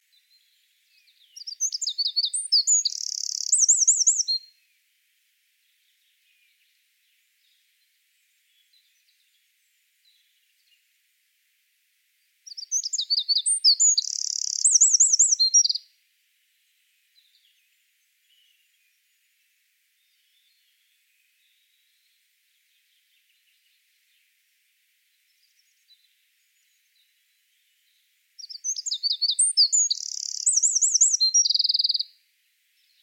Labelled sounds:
Eurasian Wren (Troglodytes troglodytes)
- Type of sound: song
- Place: Flühli, Entlebuch, Luzern, Switzerland
- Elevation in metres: 1400
- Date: 2015-06-27 10:00